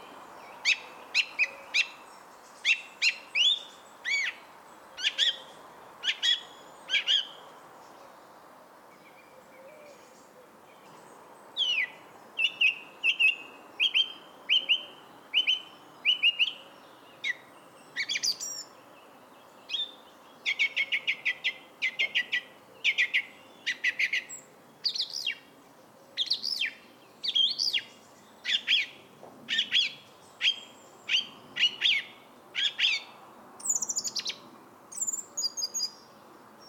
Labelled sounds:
Song Thrush (Turdus philomelos)
- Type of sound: song